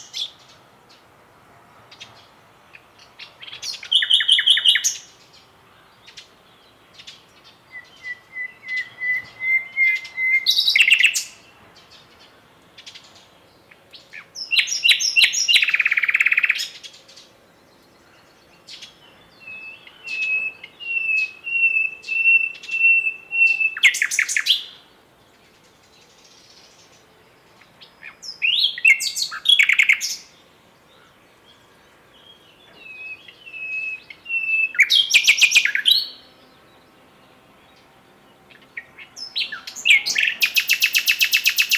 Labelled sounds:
Common Nightingale (Luscinia megarhynchos)
- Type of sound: song